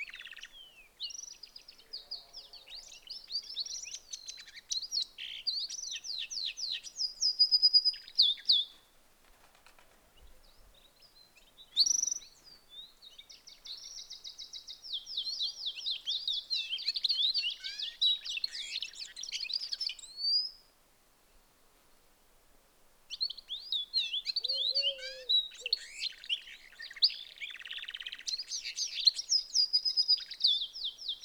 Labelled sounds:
Atlantic Canary (Serinus canaria)